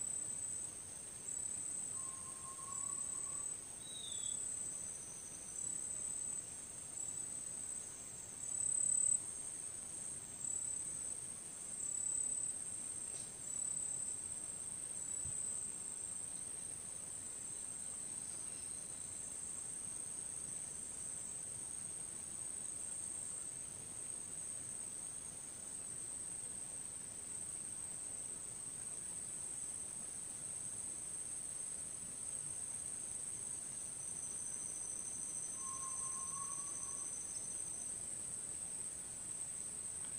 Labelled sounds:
Choco Tinamou (Crypturellus kerriae)
- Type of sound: song